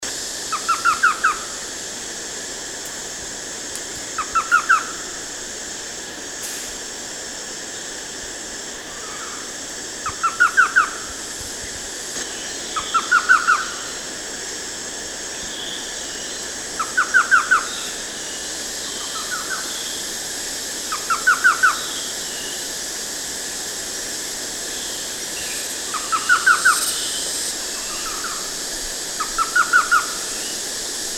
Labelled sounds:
Orange-breasted Trogon (Harpactes oreskios)
- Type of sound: song
- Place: Cát Tiên National Park, Vietnam
- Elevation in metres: 130
- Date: 2018-03-23 10:40
- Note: Two birds in primary forest along Bac Dong Trail